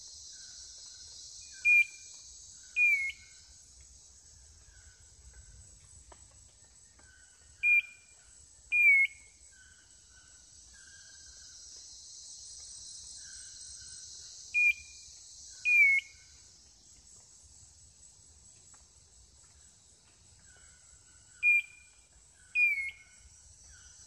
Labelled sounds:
Chestnut-backed Antbird (Poliocrania exsul)
- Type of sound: song